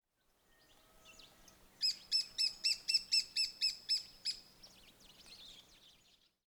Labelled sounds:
Lesser Spotted Woodpecker (Dryobates minor)
- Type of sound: call
- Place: Gmina Narewka (near Siemianówka), Powiat hajnowski, Podlaskie, Poland
- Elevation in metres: 150
- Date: 2021-07-24 06:00